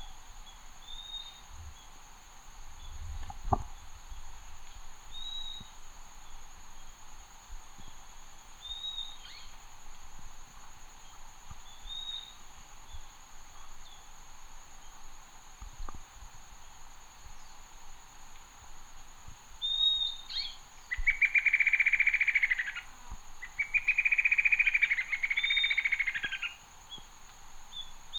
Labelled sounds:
Bahia Antwren (Herpsilochmus pileatus)
- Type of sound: song